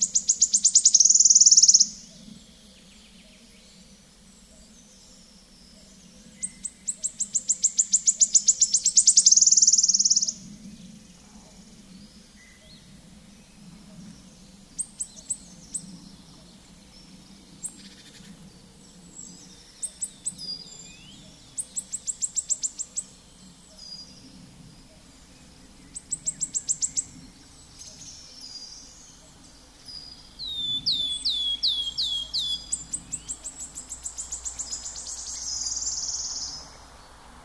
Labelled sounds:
Wood Warbler (Phylloscopus sibilatrix)
- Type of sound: song